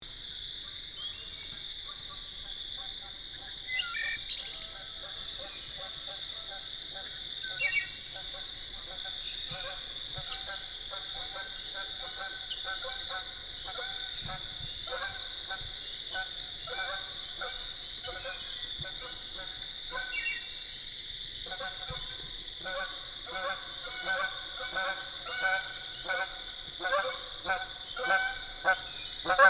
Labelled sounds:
Canada Goose (Branta canadensis)
- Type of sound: call
- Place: Wild River State Park, Chisago County, Minnesota, United States
- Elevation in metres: 260
- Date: 2014-05-11 06:30
- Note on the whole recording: Two birds flying in to land in a lagoon. Recorded with Sony PCM-M10 and parabolic reflector. Light filtering of lower frequencies